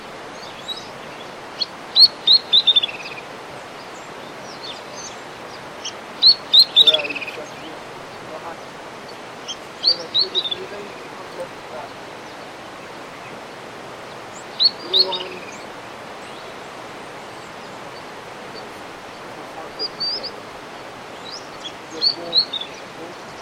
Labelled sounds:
Line-cheeked Spinetail (Cranioleuca antisiensis)
- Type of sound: song
- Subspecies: baroni
- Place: Rio Chonta, Valle de Sangal, Cajamarca, Peru
- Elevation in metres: 2900
- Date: 2014-05-15 13:00
- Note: River behind me